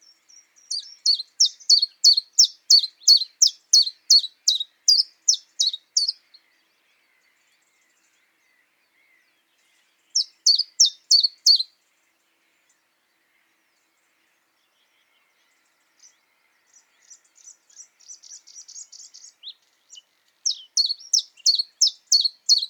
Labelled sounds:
Common Chiffchaff (Phylloscopus collybita)
- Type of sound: song